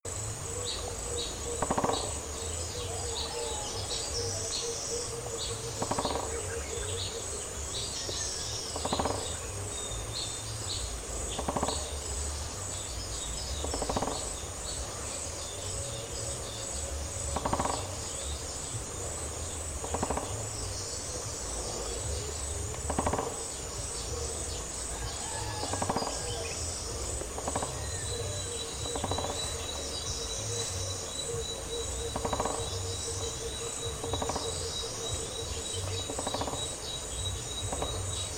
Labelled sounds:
Fire-bellied Woodpecker (Chloropicus pyrrhogaster)
- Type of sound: drumming
- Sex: male
- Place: Stingless Bee Road, Odumase Abrafo, Twifo, Central, Ghana
- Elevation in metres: 140
- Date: 2018-03-24 15:30
- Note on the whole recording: Drumming persistently in a patch of taller forest